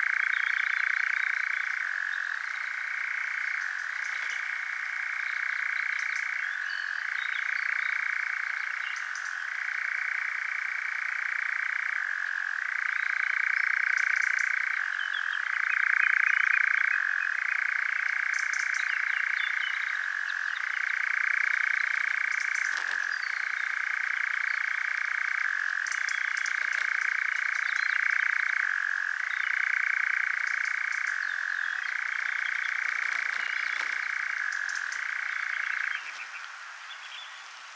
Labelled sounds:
European Nightjar (Caprimulgus europaeus)
- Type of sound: song